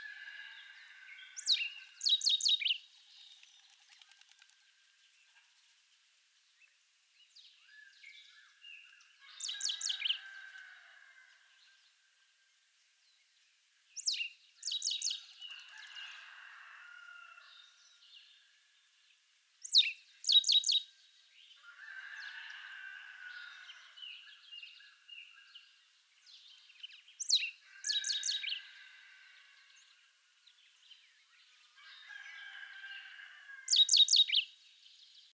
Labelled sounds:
Rusty Sparrow (Aimophila rufescens)
- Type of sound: song